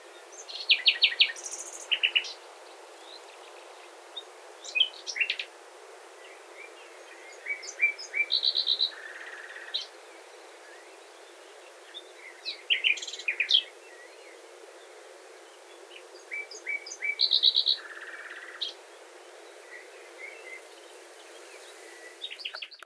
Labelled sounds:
Common Nightingale (Luscinia megarhynchos)
- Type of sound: song